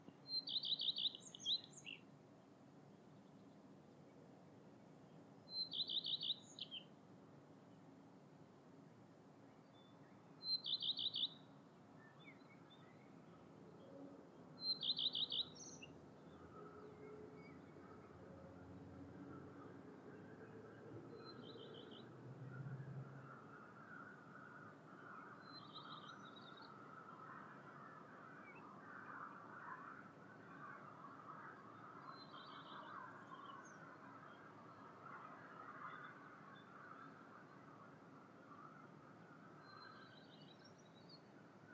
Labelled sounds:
Common Redstart (Phoenicurus phoenicurus)
- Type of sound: song
- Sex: male, uncertain
- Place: Botanical Garden of MSU, Russian Federation
- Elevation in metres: 190
- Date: 2020-06-09 02:30
- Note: Heard it during the night